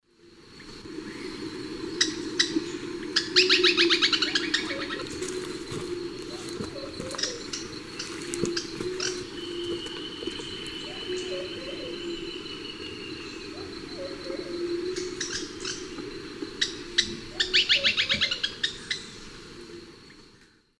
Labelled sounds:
Black-and-white Tody-Flycatcher (Poecilotriccus capitalis)
- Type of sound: song
- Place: Napo: Pacto Sumaco road, Ecuador
- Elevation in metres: 1260